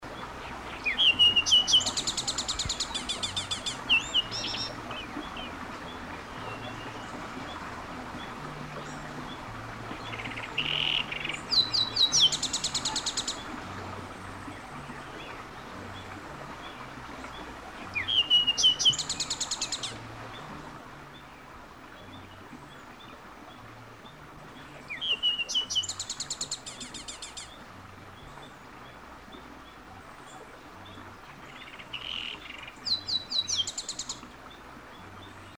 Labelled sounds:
Black-and-white Seedeater (Sporophila luctuosa)
- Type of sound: song
- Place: Salento (alrededores), Quindio, Colombia
- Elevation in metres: 2000
- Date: 1998-09-14 11:12